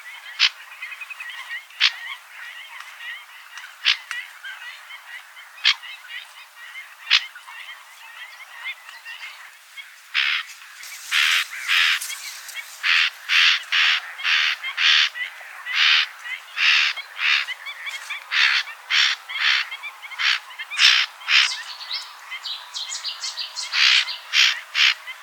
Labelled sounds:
Eurasian Reed Warbler (Acrocephalus scirpaceus)
- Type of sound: call